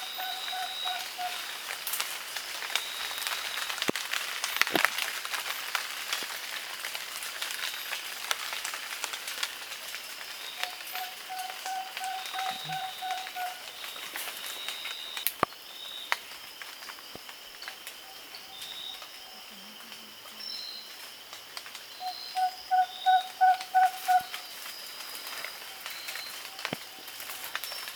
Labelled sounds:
Rainforest Scops Owl (Otus rutilus)
- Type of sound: call